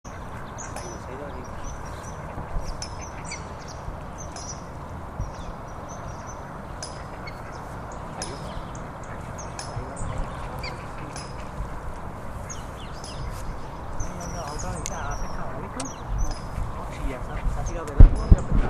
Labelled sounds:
Eurasian Coot (Fulica atra)
- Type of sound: call
- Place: parque del alamillo, sevilla, andalucía, Spain
- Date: 2014-10-25